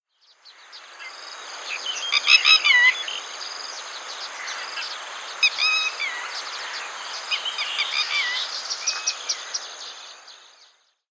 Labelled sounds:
Red-wattled Lapwing (Vanellus indicus)
- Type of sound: flight call
- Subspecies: atronuchalis
- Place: Lai Ngao (near Muang Yai), Wiang Kaen District, Chiang Rai, Thailand
- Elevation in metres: 340
- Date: 2023-08-15 18:36